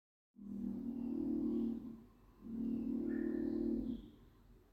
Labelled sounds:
Nicobar Pigeon (Caloenas nicobarica)
- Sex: male
- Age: adult
- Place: Wrocław - Zoo, Poland
- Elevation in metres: 10
- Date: 2021-06-06 08:00
- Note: bird kept in zoological collection, during breeding season